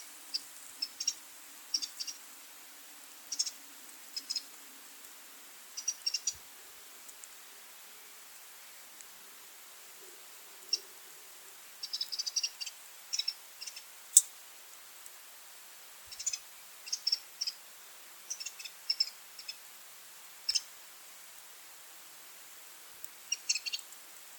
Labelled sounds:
Eurasian Wren (Troglodytes troglodytes)
- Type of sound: alarm call
- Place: Gundinci, Općina Gundinci, Brod-Posavina County, Croatia
- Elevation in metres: 80
- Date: 2022-03-19 10:00
- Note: Making this sound from the reed in the canal